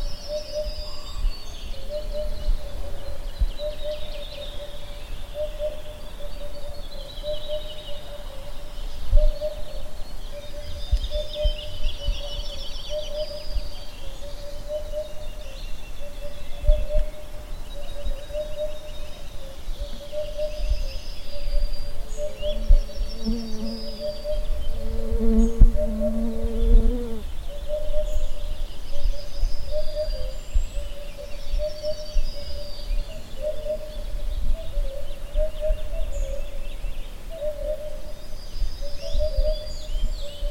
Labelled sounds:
Eurasian Hoopoe (Upupa epops)